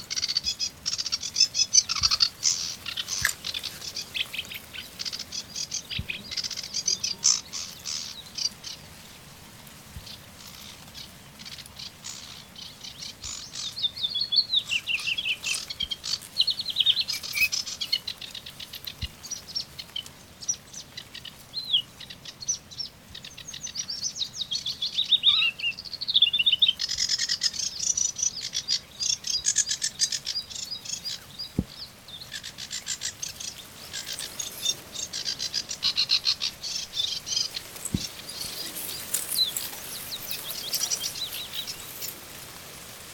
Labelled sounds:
Sedge Warbler (Acrocephalus schoenobaenus)
- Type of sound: song